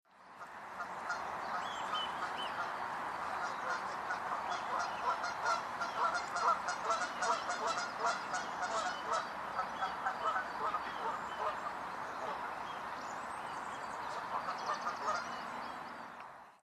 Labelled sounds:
Canada Goose (Branta canadensis)
- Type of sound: call
- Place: Genneper Parken, Eindhoven, Noord-Brabant, Netherlands
- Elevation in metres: 20
- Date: 2020-03-16 06:45